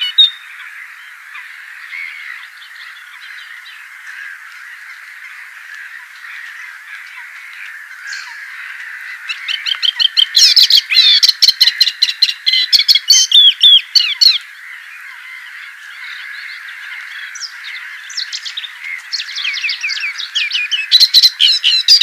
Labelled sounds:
Moustached Warbler (Acrocephalus melanopogon)
- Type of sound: song